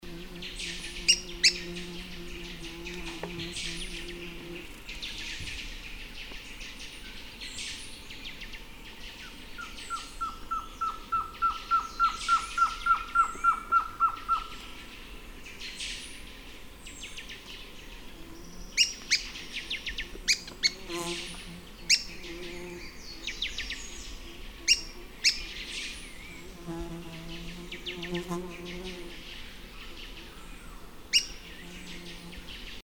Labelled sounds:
White-throated Spadebill (Platyrinchus mystaceus)
- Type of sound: call
- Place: Intervales State Park. Mirante, Brazil
- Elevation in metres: 900
- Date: 2002-08-14 07:44
- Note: secondary montane forest